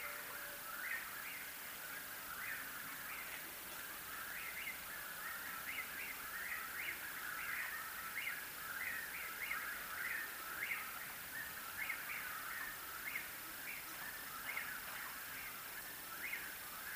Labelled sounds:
Eastern Whip-poor-will (Antrostomus vociferus)